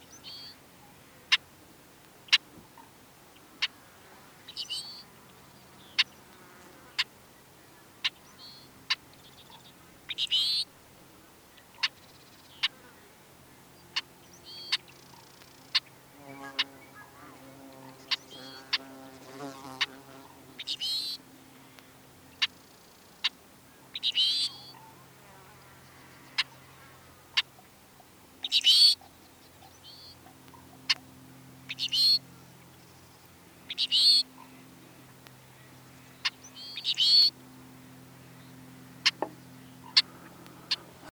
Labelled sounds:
Brewer's Blackbird (Euphagus cyanocephalus)